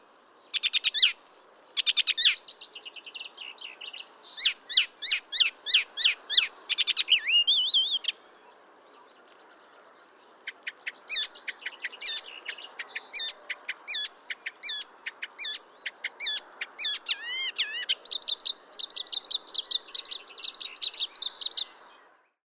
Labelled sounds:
Icterine Warbler (Hippolais icterina)
- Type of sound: song